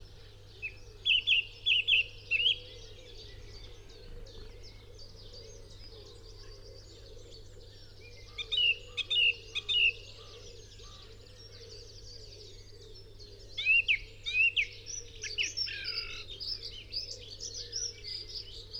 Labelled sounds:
Song Thrush (Turdus philomelos)
- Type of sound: song
- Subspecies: clarkei
- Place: Ryedale District (near Helperthorpe), North Yorkshire, England, United Kingdom
- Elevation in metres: 80
- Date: 2023-05-18 05:20